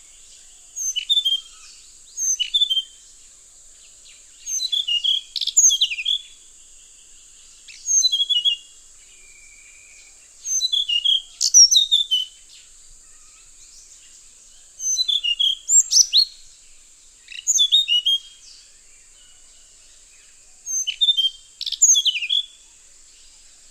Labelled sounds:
Blue-throated Blue Flycatcher (Cyornis rubeculoides)
- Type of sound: song